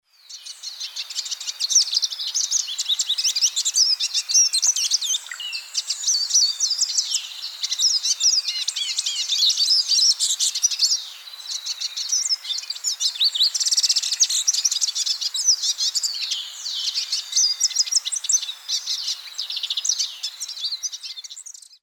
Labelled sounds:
Olivaceous Siskin (Spinus olivaceus)
- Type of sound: song
- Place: Napo: 'Cabañas San Isidro', 1-2 km SW Cosanga, Ecuador
- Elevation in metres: 2050